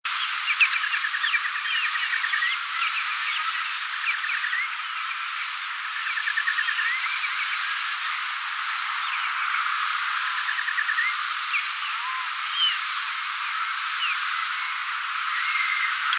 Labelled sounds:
Least Nighthawk (Chordeiles pusillus)
- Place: Serra da Canastra, Minas Gerais, Brazil
- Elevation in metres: 1500
- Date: 1999-10-19 00:00